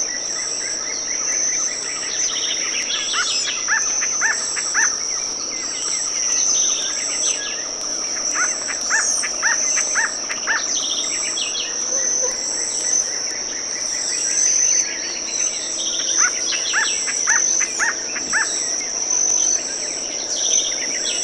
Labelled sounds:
Rio Branco Antbird (Cercomacra carbonaria)
- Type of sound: song